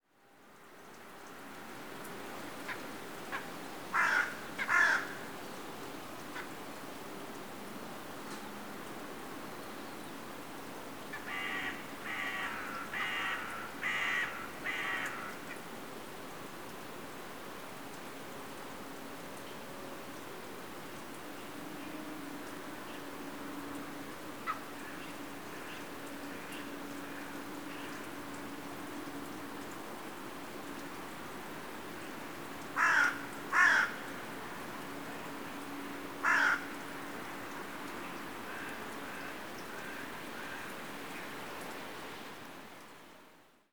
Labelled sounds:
Carrion Crow (Corvus corone)
- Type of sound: call
- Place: Gemeinde Schlins (near Schlins), Feldkirch, Vorarlberg, Austria
- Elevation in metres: 550
- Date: 2021-12-13 12:30